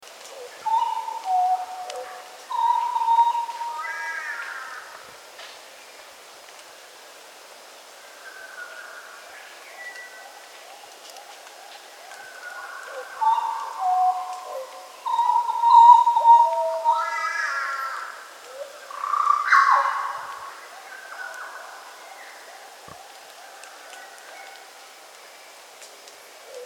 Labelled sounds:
Hooded Butcherbird (Cracticus cassicus)
- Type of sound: call
- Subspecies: cassicus
- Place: Varirata National Park, Central Province, Papua New Guinea
- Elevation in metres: 850
- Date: 2016-09-04 06:55